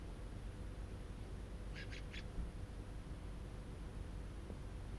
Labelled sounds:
Ring Ouzel (Turdus torquatus)
- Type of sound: nocturnal flight call
- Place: Kleve (near Weeze), Düsseldorf, Nordrhein-Westfalen, Germany
- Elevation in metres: 30
- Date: 2021-04-30 04:33